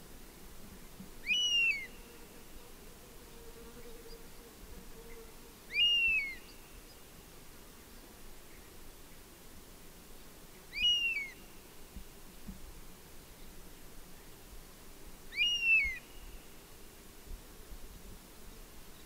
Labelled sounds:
European Honey Buzzard (Pernis apivorus)
- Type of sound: flight call